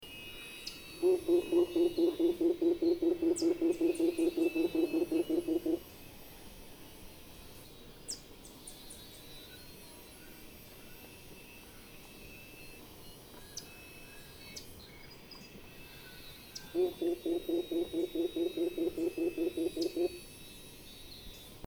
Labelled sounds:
White-mantled Barbet (Capito hypoleucus)
- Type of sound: song
- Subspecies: extinctus
- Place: Bellavista Reserve, Victoria, Caldas, Colombia
- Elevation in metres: 950
- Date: 2011-06-30 08:10